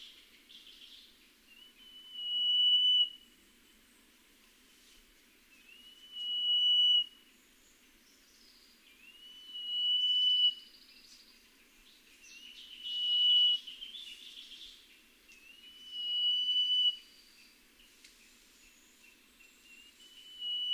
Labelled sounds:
Crossley's Vanga (Mystacornis crossleyi)
- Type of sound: song